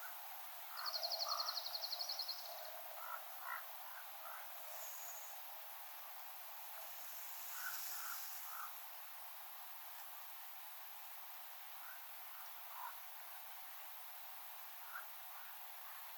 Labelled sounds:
Lucy's Warbler (Leiothlypis luciae)
- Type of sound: song
- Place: Corrales, Sandoval County, New Mexico, United States
- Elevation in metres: 1500
- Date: 2020-04-04 11:30